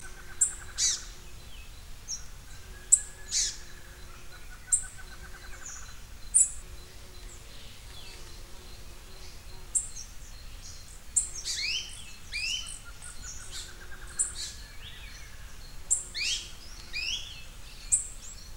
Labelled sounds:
Bananaquit (Coereba flaveola)